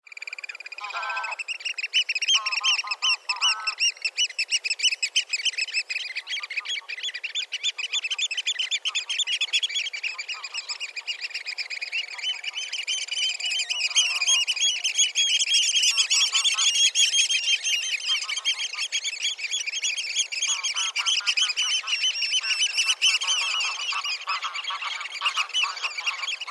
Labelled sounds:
Eurasian Oystercatcher (Haematopus ostralegus)
- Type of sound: call
- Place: Buytenpark dgp, Zoetermeer, ZH, Netherlands
- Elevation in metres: -5
- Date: 2012-03-06 09:35
- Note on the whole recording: A sitting group of ca 30 having a party.[52.076, 4.451]